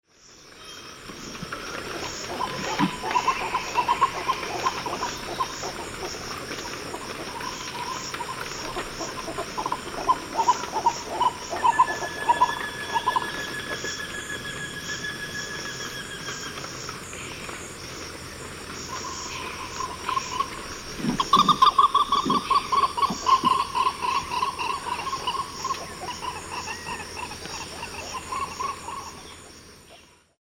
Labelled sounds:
Green Ibis (Mesembrinibis cayennensis)
- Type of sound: flight call
- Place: Sucumbíos: 'Sacha Lodge', n bank Río Napo, Ecuador
- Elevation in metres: 220